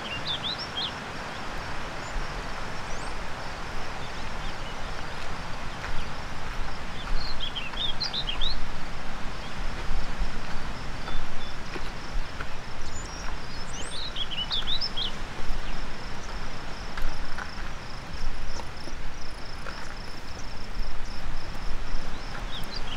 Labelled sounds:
Warbling Vireo (Vireo gilvus)
- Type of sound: song